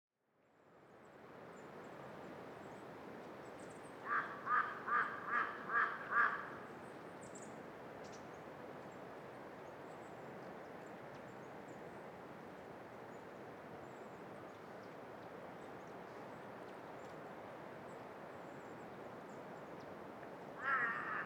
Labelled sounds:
Large-billed Crow (Corvus macrorhynchos)
- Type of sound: call
- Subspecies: intermedius
- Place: near Mangengoth, Helambu region, Nepal
- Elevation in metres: 3300
- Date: 2023-03-09 10:00